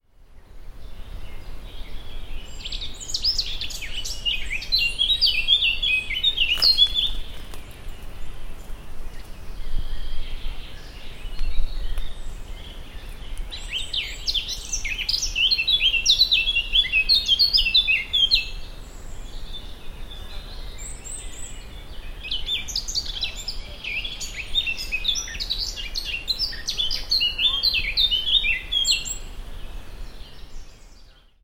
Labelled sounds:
Eurasian Blackcap (Sylvia atricapilla)
- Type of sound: song
- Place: Ortenaukreis (near Rheinau), Freiburg, Baden-Wurttemberg, Germany
- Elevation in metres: 160
- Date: 2014-07-02 11:00